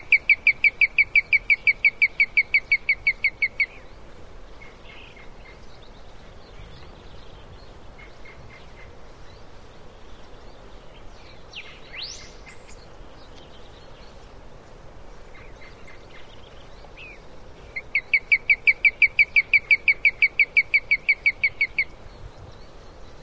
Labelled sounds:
Olive-crowned Crescentchest (Melanopareia maximiliani)